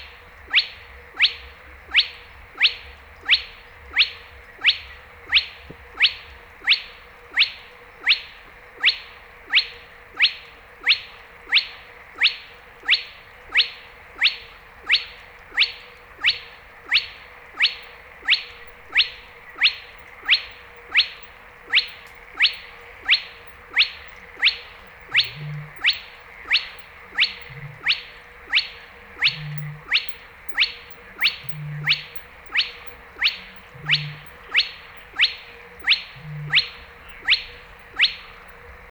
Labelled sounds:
Spotted Crake (Porzana porzana)
- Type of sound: song